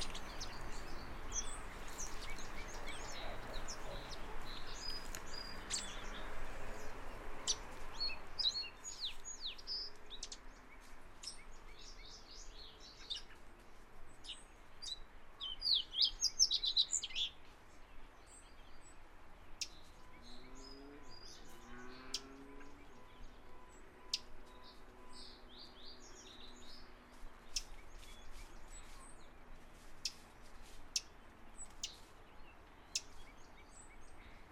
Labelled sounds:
Sooty Fox Sparrow (Passerella unalaschcensis)